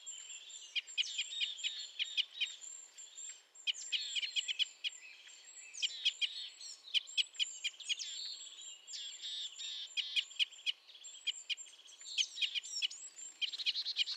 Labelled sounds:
Red Crossbill (Loxia curvirostra)